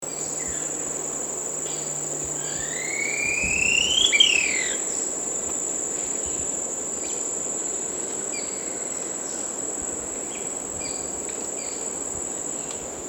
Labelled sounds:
White-crested Spadebill (Platyrinchus platyrhynchos)
- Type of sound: song
- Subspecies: amazonicus
- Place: Novo Progresso, State of Pará, Brazil
- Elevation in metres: 260
- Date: 2019-06-18 07:30